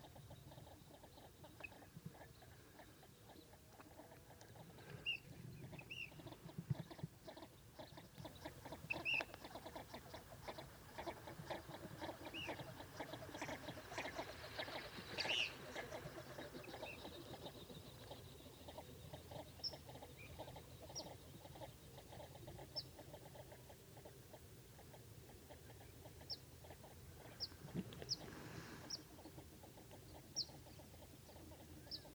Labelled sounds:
Northern Shoveler (Spatula clypeata)
- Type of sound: call